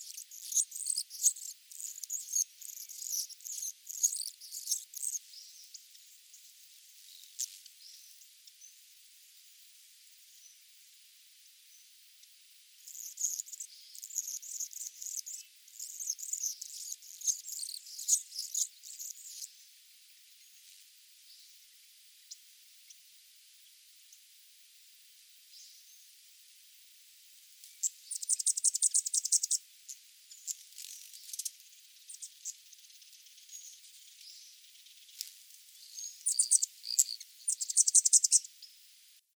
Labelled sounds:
Anna's Hummingbird (Calypte anna)